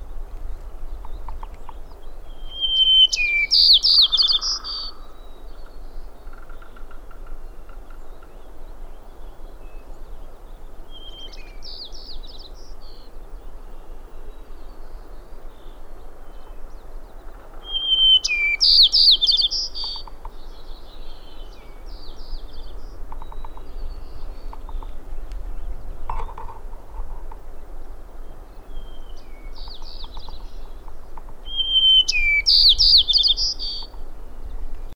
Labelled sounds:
White-crowned Sparrow (Zonotrichia leucophrys)
- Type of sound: song